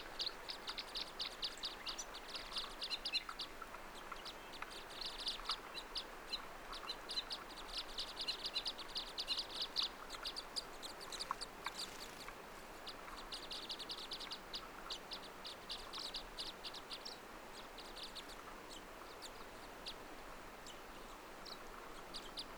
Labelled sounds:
Red Crossbill (Loxia curvirostra)
- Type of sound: call